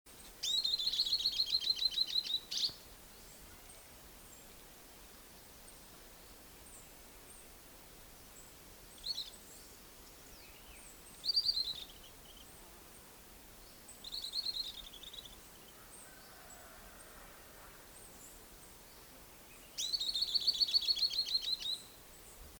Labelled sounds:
Southern Beardless Tyrannulet (Camptostoma obsoletum)
- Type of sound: song
- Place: Atibaia, SP, Brazil
- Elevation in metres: 950
- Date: 2012-08-20 09:30